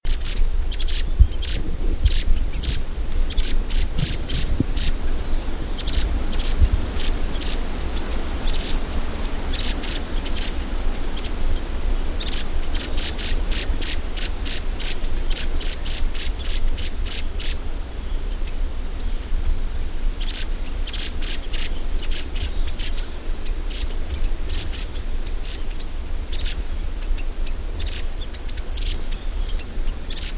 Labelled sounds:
Golden Parrotbill (Suthora verreauxi)
- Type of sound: call
- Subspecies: verreauxi
- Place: Hunan province, Ba Da Gong Shan, China
- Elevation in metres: 1700
- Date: 2010-06-04